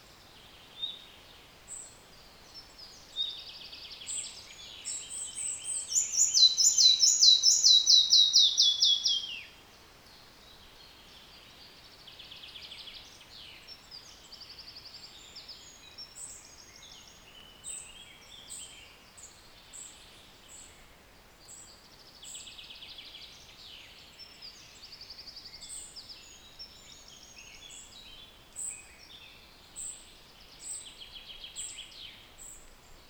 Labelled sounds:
Red-breasted Flycatcher (Ficedula parva)
- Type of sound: song